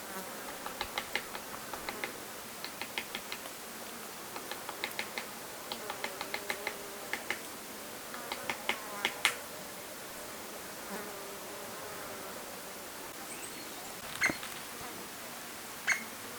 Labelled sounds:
White-backed Woodpecker (Dendrocopos leucotos)